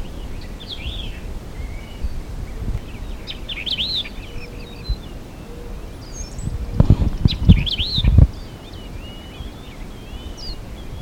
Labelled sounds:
White-eyed Vireo (Vireo griseus)
- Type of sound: song